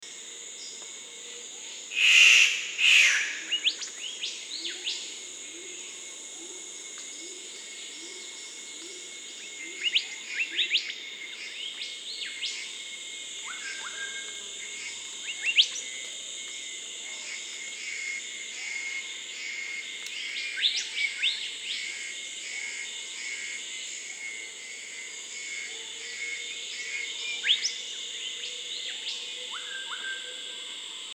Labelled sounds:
Victoria's Riflebird (Ptiloris victoriae)
- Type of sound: call
- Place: Lake Eacham, Atherton Tableland Qld, Australia
- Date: 2011-12-25 10:29
- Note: Call from a male